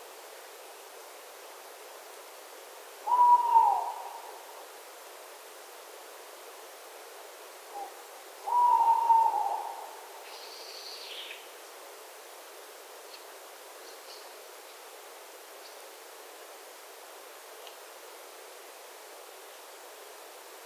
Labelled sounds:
Tawny Owl (Strix aluco)
- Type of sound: song